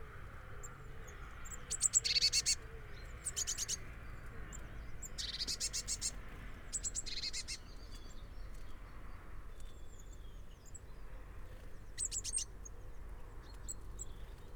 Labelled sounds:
Eurasian Blue Tit (Cyanistes caeruleus)